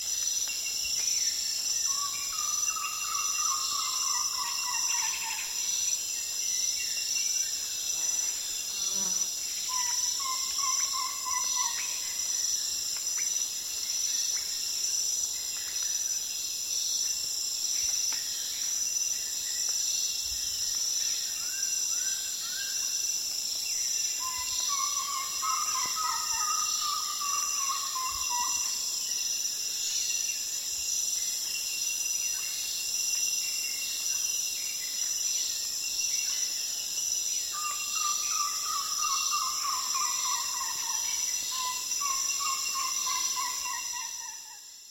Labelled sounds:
Red-billed Dwarf Hornbill (Lophoceros camurus)
- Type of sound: song
- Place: Parc National de la Forêt de Taï, Ivory Coast
- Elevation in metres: 130
- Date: 2018-04-15 08:30
- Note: In primary forest